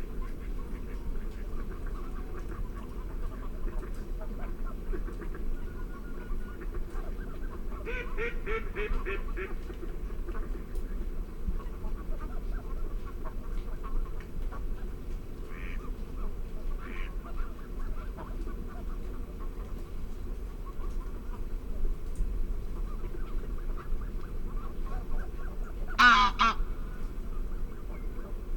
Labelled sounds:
Greylag Goose (Anser anser)
- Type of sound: call